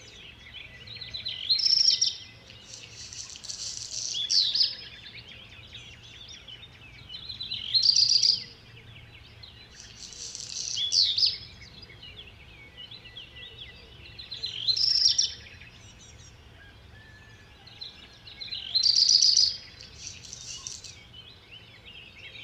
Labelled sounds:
Black Redstart (Phoenicurus ochruros)
- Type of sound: song